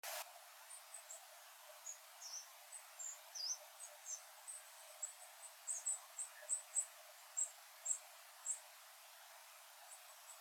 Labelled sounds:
Coal Tit (Periparus ater)
- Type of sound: call
- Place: Siebentischwald, Augsburg, Bavarian Swabia, Bavaria, Germany
- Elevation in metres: 500
- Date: 2017-11-08 12:30